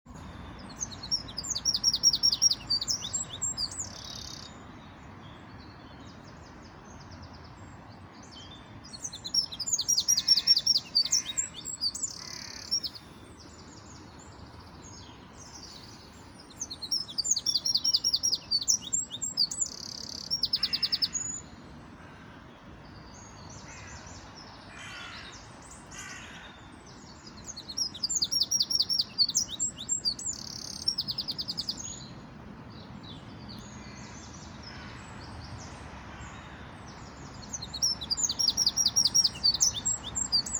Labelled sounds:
Eurasian Wren (Troglodytes troglodytes)
- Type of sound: song
- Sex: male
- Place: Square Guy Nicot (near Chartres), Eure-et-Loir, Centre-Val de Loire, France
- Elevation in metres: 130
- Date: 2022-02-04 07:49
- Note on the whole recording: Le Troglodyte est un des plus petits oiseaux d'Europe et pourtant il possède l'un des plus puissants chants. Sa silhouette est facilement reconnaissable : rondelette, avec sa courte queue souvent relevée. Oiseau furtif, on l'aperçoit souvent se faufilant dans les buissons tel une souris